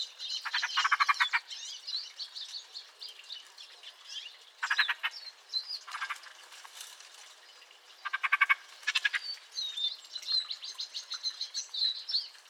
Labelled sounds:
Curve-billed Thrasher (Toxostoma curvirostre)
- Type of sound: alarm call